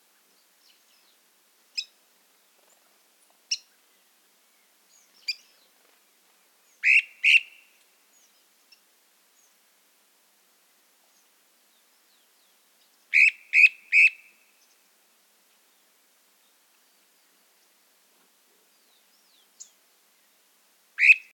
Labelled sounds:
Chalk-browed Mockingbird (Mimus saturninus)
- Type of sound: song